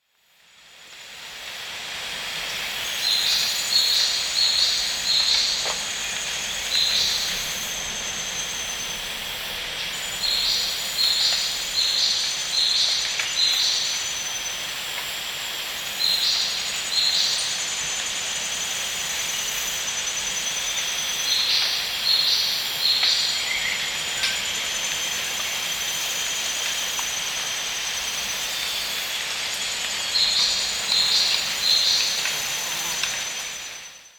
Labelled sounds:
Violet Cuckoo (Chrysococcyx xanthorhynchus)
- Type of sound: song
- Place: Bako National Park, Kuching, Sarawak, Malaysia
- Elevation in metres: 30
- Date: 2011-11-01 08:00